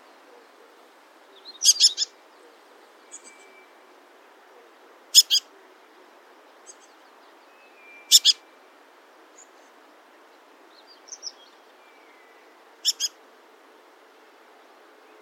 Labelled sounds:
Dusky Thrush (Turdus eunomus)